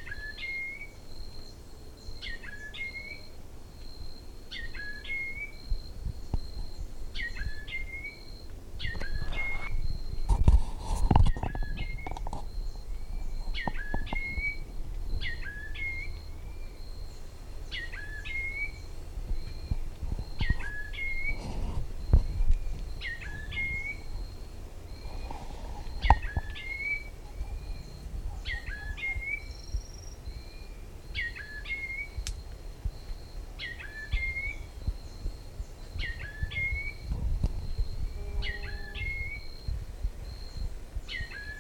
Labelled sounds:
Sooty-headed Wren (Pheugopedius spadix)